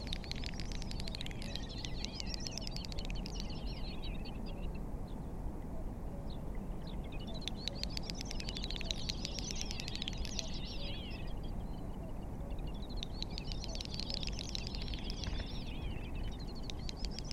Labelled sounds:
Great Snipe (Gallinago media)